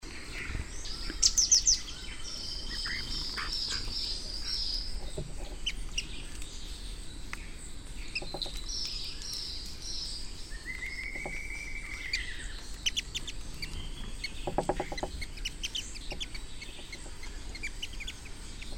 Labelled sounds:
Streak-capped Antwren (Terenura maculata)
- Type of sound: call
- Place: Ubatuba, SP. Folha Seca, Brazil
- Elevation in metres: 10
- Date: 2001-09-09 08:35